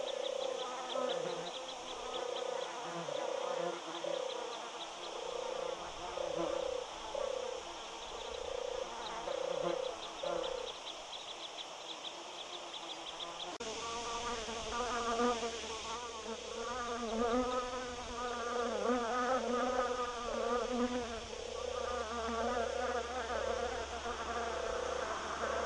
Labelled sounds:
European Turtle Dove (Streptopelia turtur)
- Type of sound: song